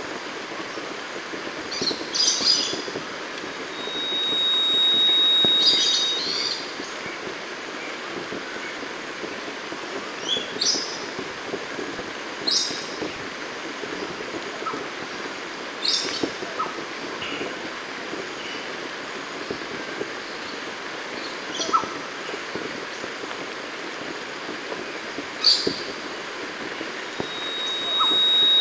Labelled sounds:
Glossy-mantled Manucode (Manucodia ater)
- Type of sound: song